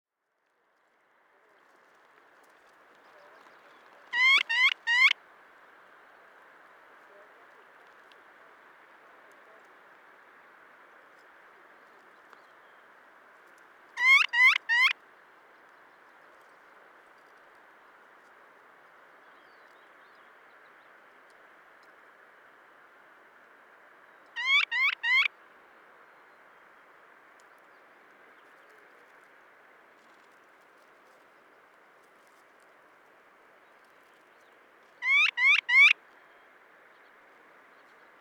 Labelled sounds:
Surfbird (Calidris virgata)
- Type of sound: call
- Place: Nome, Nome Census Area, Alaska, United States
- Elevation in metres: 0
- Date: 2017-06-09 15:30